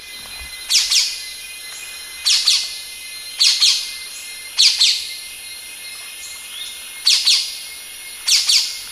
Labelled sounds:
Blue-rumped Parrot (Psittinus cyanurus)
- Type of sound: call
- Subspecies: cyanurus
- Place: Taman Negara, Sungai Relau, Merapoh, Pahang, Malaysia
- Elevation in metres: 180
- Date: 2013-09-07 08:00
- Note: Several seen foraging through the canopy